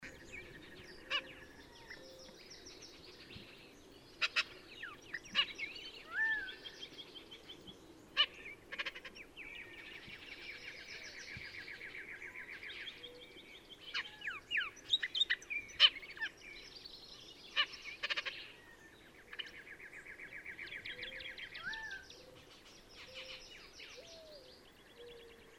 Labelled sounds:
Bullock's Oriole (Icterus bullockii)
- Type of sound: call, dawn song
- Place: Portal, Arizona, United States
- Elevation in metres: 1400
- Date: 2015-05-08 05:07
- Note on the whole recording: from low in mesquites, on the move, counter-rattling to No 2 (Individual No 1 in this recording); some short dawn type singing early, then much rattling